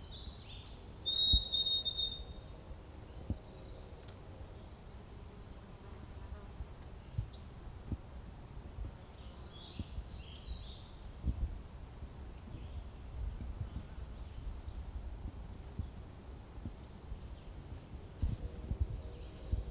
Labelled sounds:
White-throated Sparrow (Zonotrichia albicollis)
- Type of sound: song